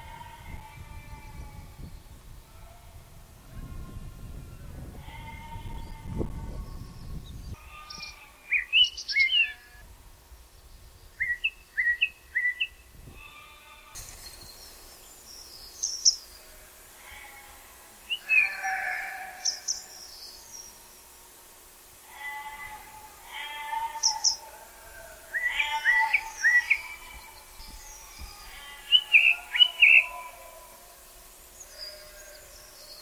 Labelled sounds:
Kessler's Thrush (Turdus kessleri)
- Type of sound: song